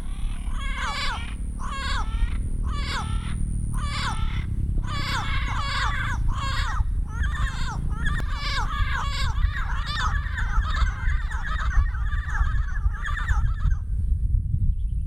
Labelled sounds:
Yellow-naped Amazon (Amazona auropalliata)
- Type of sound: masl approx song